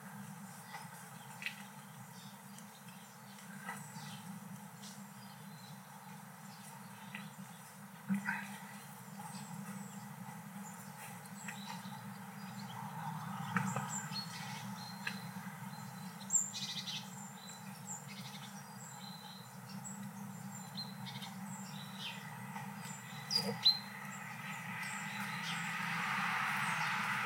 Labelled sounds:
Great Tit (Parus major)
- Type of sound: alarm call, call, song
- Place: Bobingen / Schwettinger -in Bayern, Germany
- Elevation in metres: 516
- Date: 2021-07-27